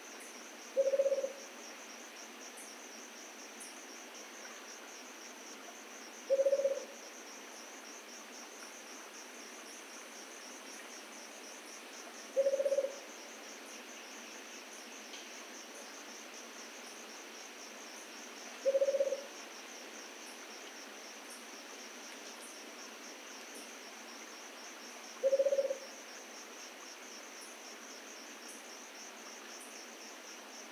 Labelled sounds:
Rufous-capped Motmot (Baryphthengus ruficapillus)
- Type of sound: song